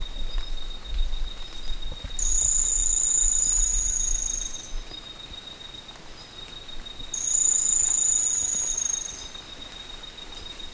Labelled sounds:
Ochre-collared Piculet (Picumnus temminckii)
- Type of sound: song
- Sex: male
- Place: Juquitiba, Juquitiba, São Paulo, Brazil
- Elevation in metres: 700
- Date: 2016-09-30 10:30